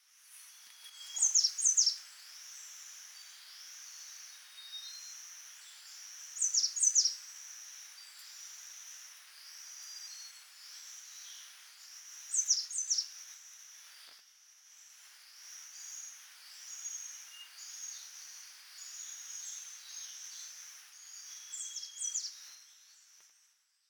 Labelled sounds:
Ashy-throated Warbler (Phylloscopus maculipennis)
- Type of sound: song
- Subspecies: maculipennis
- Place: Phou Sam Soum, Xiangkhouang, Laos
- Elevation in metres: 2400
- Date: 2023-02-14 11:00